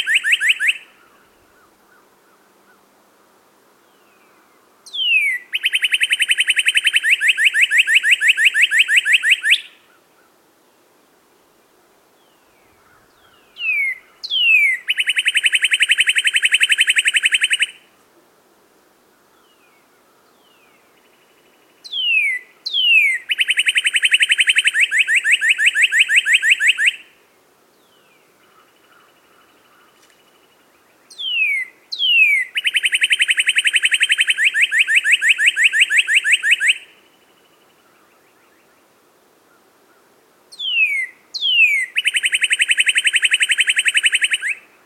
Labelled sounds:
Northern Cardinal (Cardinalis cardinalis)
- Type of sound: song